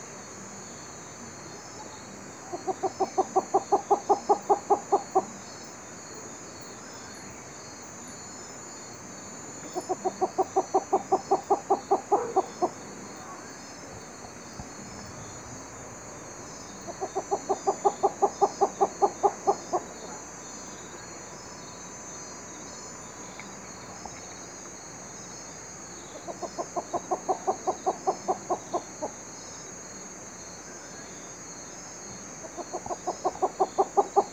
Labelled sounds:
Pacific Screech Owl (Megascops cooperi)
- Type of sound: song